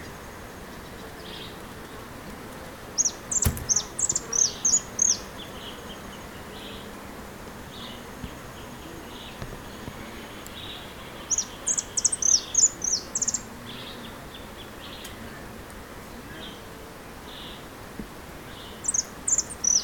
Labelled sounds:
Saffron Finch (Sicalis flaveola)
- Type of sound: song